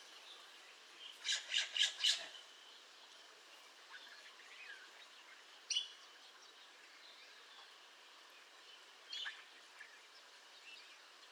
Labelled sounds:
Woodhouse's Scrub Jay (Aphelocoma woodhouseii)
- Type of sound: call